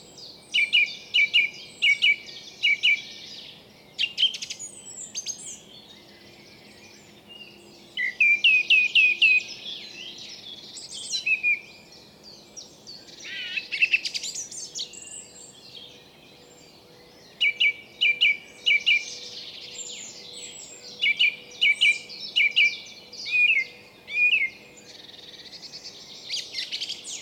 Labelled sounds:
Song Thrush (Turdus philomelos)
- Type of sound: song